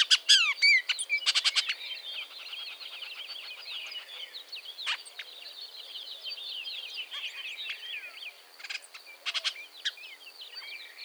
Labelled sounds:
Bullock's Oriole (Icterus bullockii)